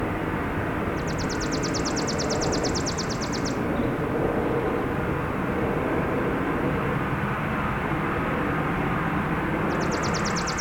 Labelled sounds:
Chipping Sparrow (Spizella passerina)
- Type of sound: song
- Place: Michigan, Monroe County, United States
- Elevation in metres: 185
- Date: 2007-05-07
- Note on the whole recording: Traffic noise in background